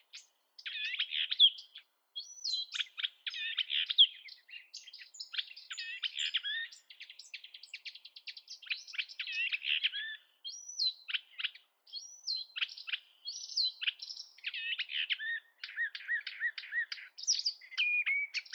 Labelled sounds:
Blyth's Reed Warbler (Acrocephalus dumetorum)
- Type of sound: song